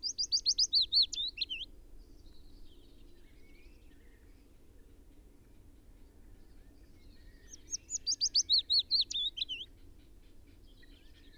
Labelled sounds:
Willow Warbler (Phylloscopus trochilus)
- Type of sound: song